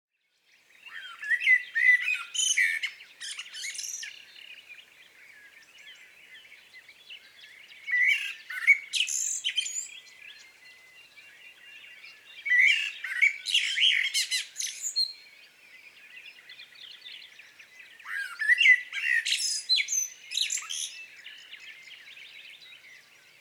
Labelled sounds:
Common Blackbird (Turdus merula)
- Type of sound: song
- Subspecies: aterrimus
- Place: Darkesh, Maneh Va Samalqan, North Khorasan Province, Iran
- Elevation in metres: 1400
- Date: 2022-04-30 05:15